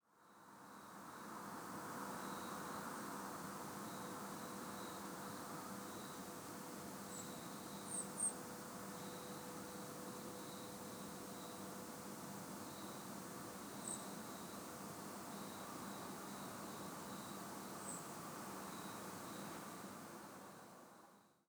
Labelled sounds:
Pale Thrush (Turdus pallidus)
- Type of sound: call, nocturnal flight call
- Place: Tianlin Community, Shanghai, China
- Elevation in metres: 10
- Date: 2022-11-03 03:39